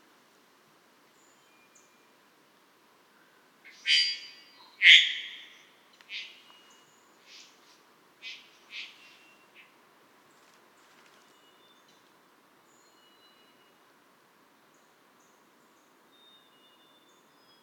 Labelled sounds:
Three-wattled Bellbird (Procnias tricarunculatus)
- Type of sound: song